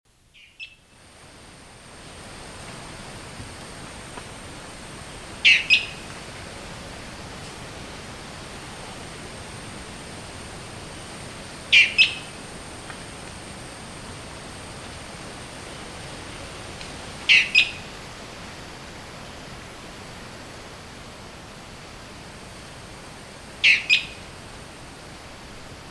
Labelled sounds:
Dwarf Tyrant-Manakin (Tyranneutes stolzmanni)
- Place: PNN Chiribiquete, cunaré- Amú, Colombia
- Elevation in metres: 350
- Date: 2001-01-02